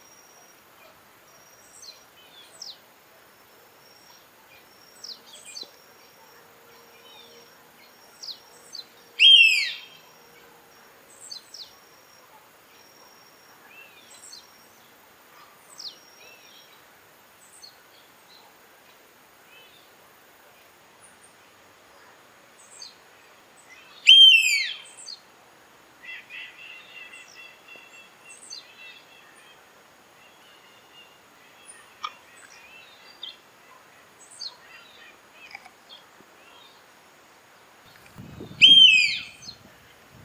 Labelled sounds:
Grey-lined Hawk (Buteo nitidus)
- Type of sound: song